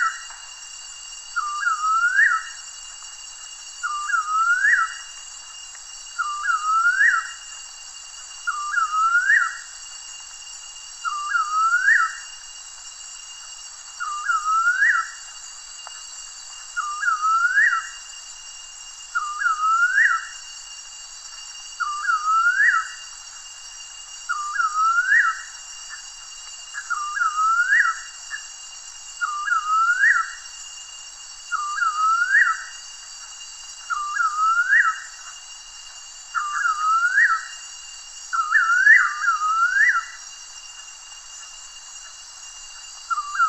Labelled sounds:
Silky-tailed Nightjar (Antrostomus sericocaudatus)
- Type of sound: song